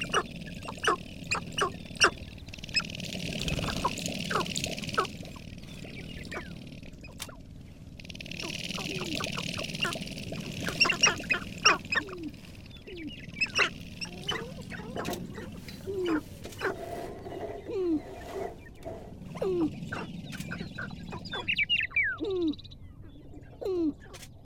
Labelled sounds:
Sharp-tailed Grouse (Tympanuchus phasianellus)
- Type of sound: lekking